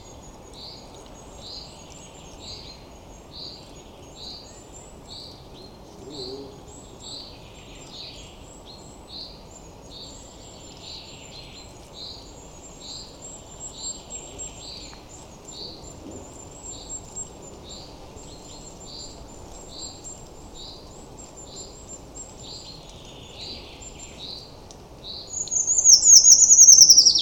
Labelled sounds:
Eurasian Treecreeper (Certhia familiaris)
- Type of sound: song